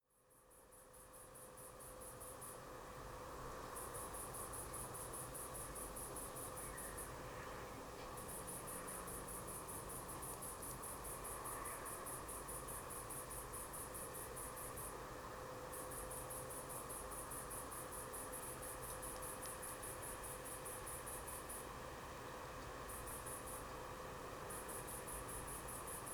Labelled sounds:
Caspian Tern (Hydroprogne caspia)
- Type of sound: nocturnal flight call
- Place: Bodegraven, Bodegraven-Reeuwijk, Zuid-Holland, Netherlands
- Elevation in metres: 0
- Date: 2022-09-20 20:48